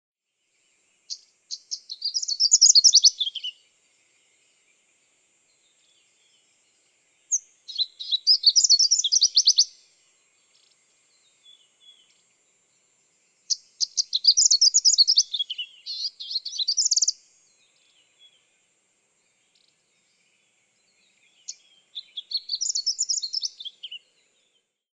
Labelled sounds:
White-bellied Sunbird (Cinnyris talatala)
- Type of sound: song
- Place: Popa Falls, Namibia
- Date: 2016-11-18 5:45